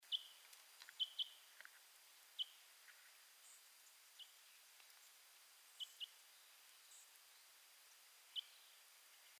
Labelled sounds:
Red Crossbill (Loxia curvirostra)
- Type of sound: flight call
- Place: Crest Trail, Chiricahua Mountains, United States
- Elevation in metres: 2600
- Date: 2012-09-04 08:19